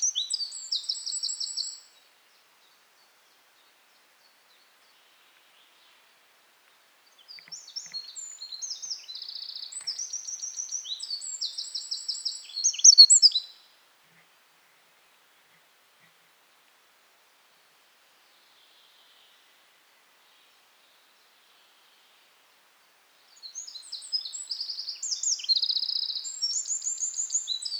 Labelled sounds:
Eurasian Wren (Troglodytes troglodytes)
- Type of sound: song